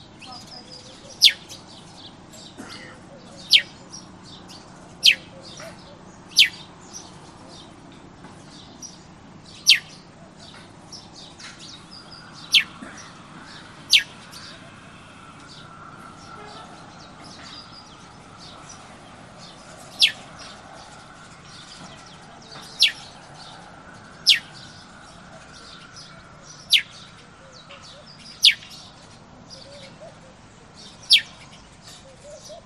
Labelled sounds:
Northern Grey-headed Sparrow (Passer griseus)